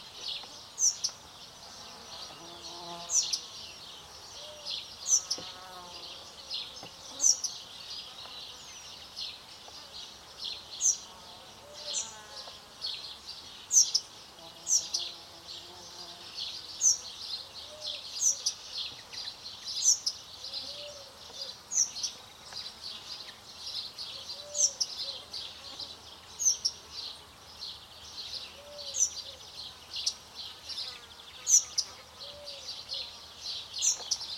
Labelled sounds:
Spotted Flycatcher (Muscicapa striata)
- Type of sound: call
- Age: adult
- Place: Laguna de dos reinos, Navarra, Navarra, Spain
- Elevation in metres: 380
- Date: 2022-07-03 16:00